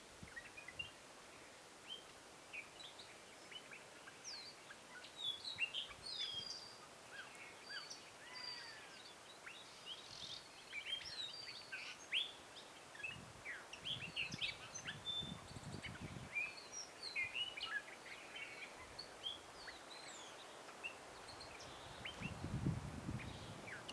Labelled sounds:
Arabian Golden-winged Grosbeak (Rhynchostruthus percivali)